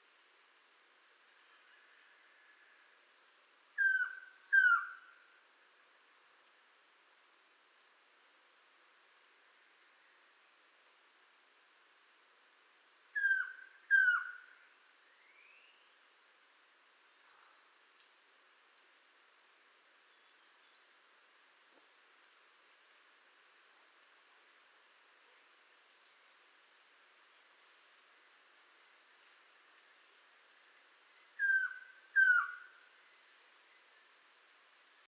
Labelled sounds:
Collared Trogon (Trogon collaris)
- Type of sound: song